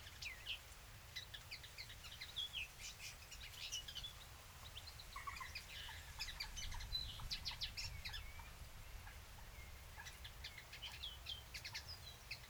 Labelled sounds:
Common Linnet (Linaria cannabina)
- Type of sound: song